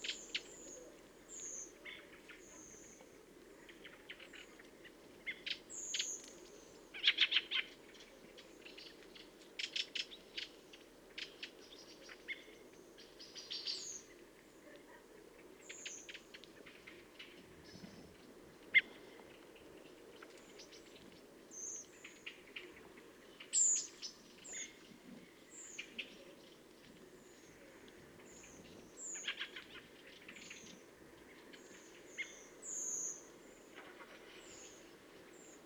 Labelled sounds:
Redwing (Turdus iliacus)
- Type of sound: flight call